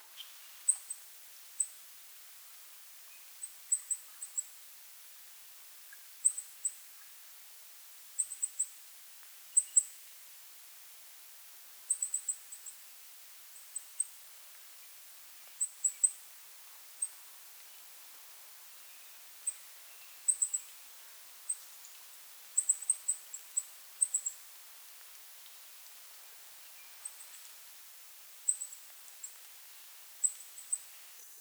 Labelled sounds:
Scrubtit (Acanthornis magna)
- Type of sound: call
- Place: The Springs Wellington Park (near Wellington Park), City of Hobart, Tasmania, Australia
- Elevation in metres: 700
- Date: 2022-11-11 15:07
- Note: EDITS; Sound file edited in Izotope RX7 - High pass filter applied 400 hrz to 12db. Sound file shortened from a longer original recording. Normalization to - 3db Party of birds in mid stratum , foraging quickly through the foliage while constantly calling. Birds about 10 meters from the recorder. Weather conditions: Overcast with low cloud and intermittent light drizzle. 13 deg C